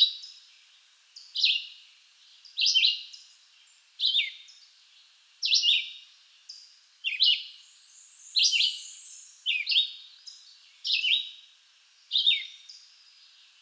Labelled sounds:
Red-eyed Vireo (Vireo olivaceus)
- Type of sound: song